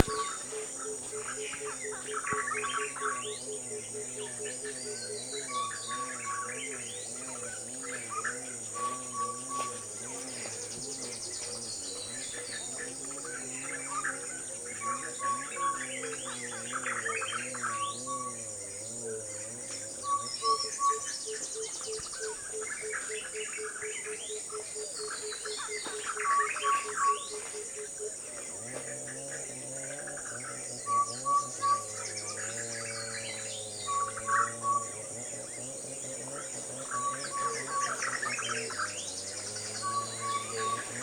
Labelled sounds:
White-spotted Flufftail (Sarothrura pulchra)
- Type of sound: song
- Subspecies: pulchra
- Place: Aboabo, Kakum National Park, Ghana
- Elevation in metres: 100
- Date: 2021-11-05 07:30